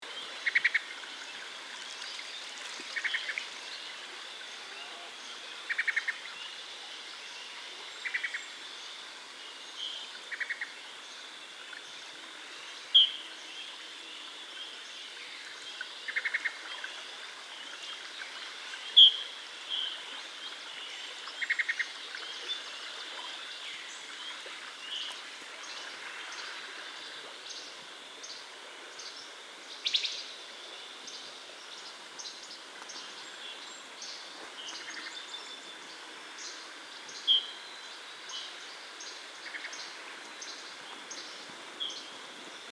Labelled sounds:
Wood Thrush (Hylocichla mustelina)
- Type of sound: call
- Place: Wild River State Park, Chisago County, Minnesota, United States
- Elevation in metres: 260
- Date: 2014-05-11 05:28
- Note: Three different call types from a bird in vegetation along a swollen river. Recorded with Sony PCM-M10 and parabolic reflector. Light filtering of lower frequencies